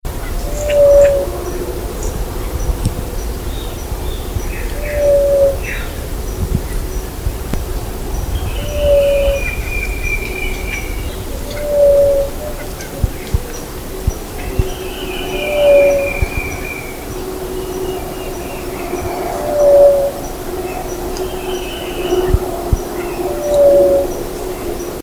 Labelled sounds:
Violaceous Quail-Dove (Geotrygon violacea)
- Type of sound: song
- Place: Garça, Gália, São Paulo, Brazil
- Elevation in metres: 650
- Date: 2015-08-06 17:12